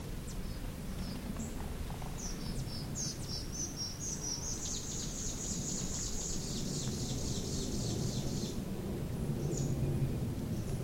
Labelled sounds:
Black-capped Tanager (Stilpnia heinei)
- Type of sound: song
- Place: Tena, Laguna de pedro palo, Cundinamarca, Colombia
- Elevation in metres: 2000
- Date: 2005-08-21 15:26
- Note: canto que siempre realiza al llegar a un arbol aislado o a un borde. Al tiempo la pareja se acerca, en unos pocos casos van reunidas